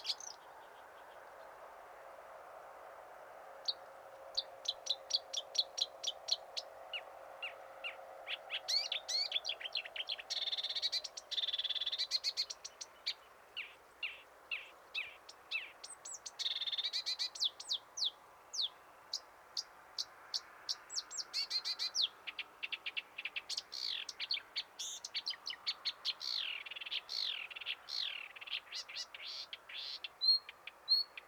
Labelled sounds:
Marsh Warbler (Acrocephalus palustris)
- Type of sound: song